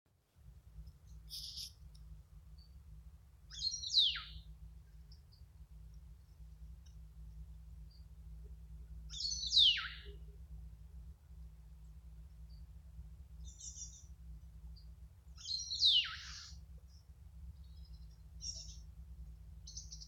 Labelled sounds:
Eurasian Golden Oriole (Oriolus oriolus)
- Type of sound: song
- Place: Gmina Goleniów, goleniowski, Województwo zachodniopomorskie, Poland
- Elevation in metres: 40
- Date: 2017-07-27 16:00